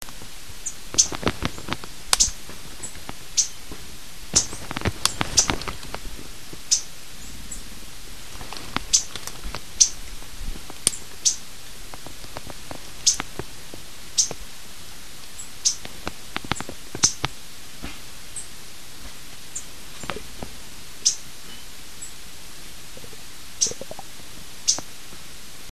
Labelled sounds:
Citrine Warbler (Myiothlypis luteoviridis)
- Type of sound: call
- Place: Lepipuerto, Serrania de los Yariguies, Colombia
- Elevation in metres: 2900